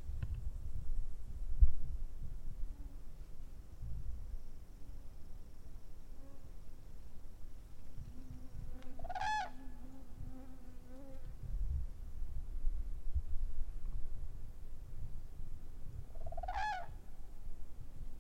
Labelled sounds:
Common Crane (Grus grus)
- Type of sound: call